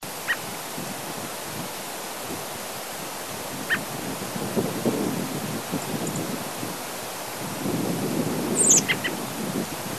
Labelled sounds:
American Robin (Turdus migratorius)
- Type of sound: call
- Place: Oklahoma City, Oklahoma County, Oklahoma, United States
- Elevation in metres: 360
- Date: 2014-11-06 09:00
- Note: calling at 6m atop Eastern Red ceder